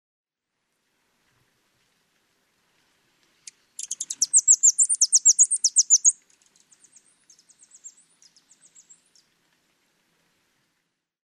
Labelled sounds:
Tyrian Metaltail (Metallura tyrianthina)
- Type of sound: call
- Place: Parque Nacional Natural Chingaza, Cundinamarca, Colombia
- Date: 2021-11-25 07:30